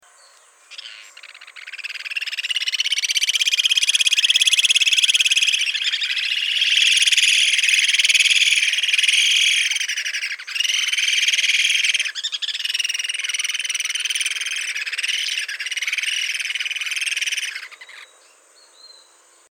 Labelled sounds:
Purus Jacamar (Galbalcyrhynchus purusianus)
- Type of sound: song?
- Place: Peru Yarinacocha, Ucayali, Peru
- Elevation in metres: 250
- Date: 2009-12-07 07:40